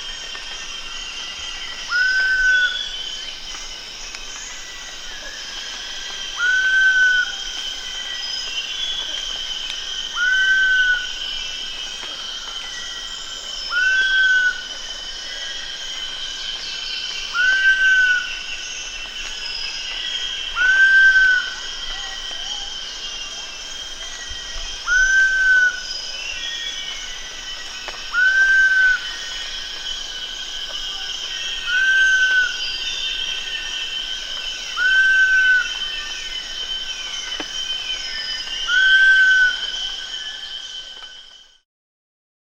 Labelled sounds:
Giant Pitta (Hydrornis caeruleus)
- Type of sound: song